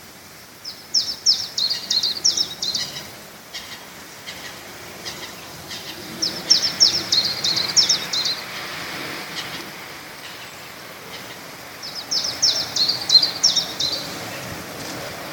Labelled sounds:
Common Chiffchaff (Phylloscopus collybita)
- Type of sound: song
- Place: Kudelstaart, Aalsmeer, Noord-Holland, Netherlands
- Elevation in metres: 0
- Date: 2017-03-29 10:00
- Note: High-pass filter 1 kHz to suppress airplane noise. Has this bird picked up some elements from Iberian Chiffchaff?